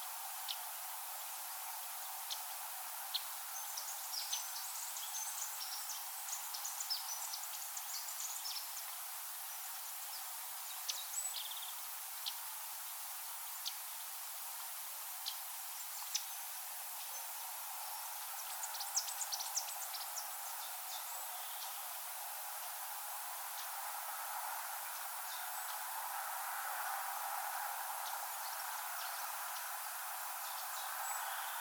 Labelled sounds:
Cinnamon-tailed Sparrow (Peucaea sumichrasti)
- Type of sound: song